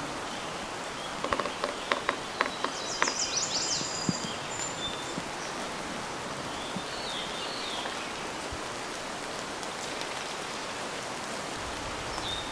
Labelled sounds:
Yellow-bellied Sapsucker (Sphyrapicus varius)
- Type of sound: call
- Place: Crigger Rd at Flatbrook, Stokes State Forest, Sussex Co., NJ, United States
- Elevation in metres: 250
- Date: 2012-05-15 13:30
- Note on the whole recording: Response to playback from a male (vocalizing at start and all on-mic drumming), a female drummed off mic at 1:19, then flew in and vocalized afterward. Final vocalizations are from male as he flew. 'Dead air' was edited out, so some intervals unnatural. Moderate rain